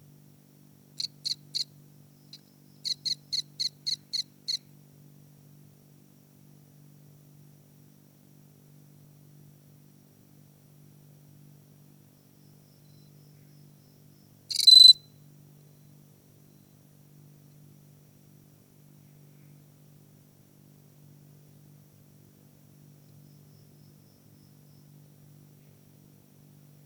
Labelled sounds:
Trellius helverseni